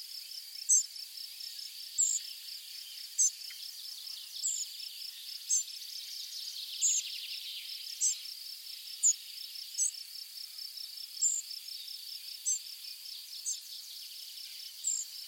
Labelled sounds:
Spotted Flycatcher (Muscicapa striata)